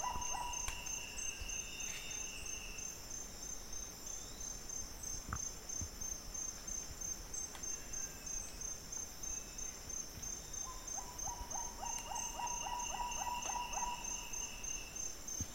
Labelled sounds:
Black-tailed Trogon (Trogon melanurus)
- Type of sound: song